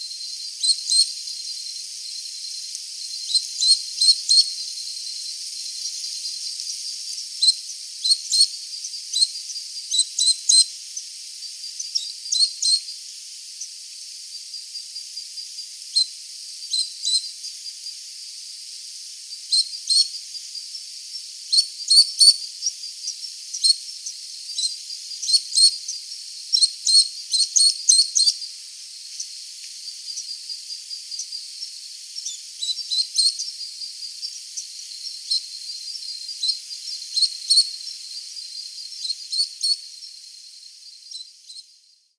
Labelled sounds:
Tiny Hawk (Accipiter superciliosus)
- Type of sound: call